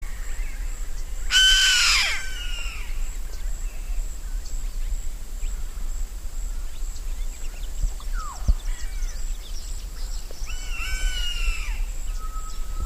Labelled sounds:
Black Caracara (Daptrius ater)
- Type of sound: call
- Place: Vereda La Esperanza, Puerto Leguízamo, Putumayo, Colombia
- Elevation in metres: 190
- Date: 2016-02-03 08:30
- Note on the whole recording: Several birds calling from Mauritia palm swamp and adjacent pasture with isolated tall trees